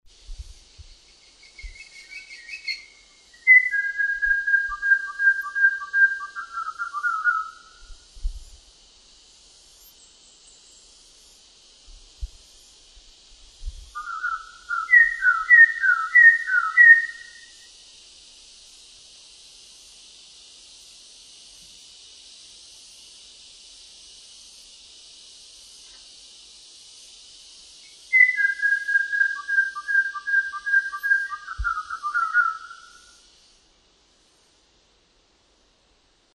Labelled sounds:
Camiguin Bulbul (Hypsipetes catarmanensis)
- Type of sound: song
- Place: Camiguin Sur, Philippines
- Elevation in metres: 500
- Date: 2010-04-23 10:40
- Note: Suggested by some as a potentail future split due to different vocolization